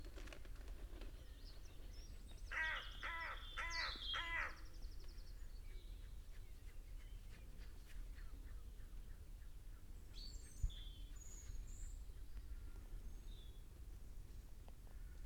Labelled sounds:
Carrion Crow (Corvus corone)
- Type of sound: call, flight call, wing beats
- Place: Ryedale District (near West Lutton), North Yorkshire, England, United Kingdom
- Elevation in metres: 100
- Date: 2016-03-13 07:40